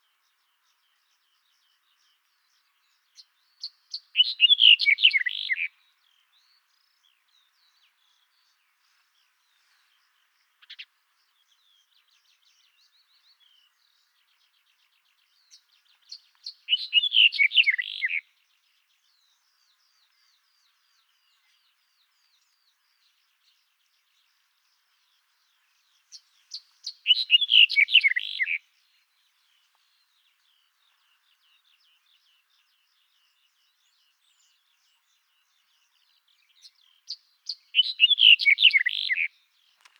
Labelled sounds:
Black-headed Bunting (Emberiza melanocephala)
- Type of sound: song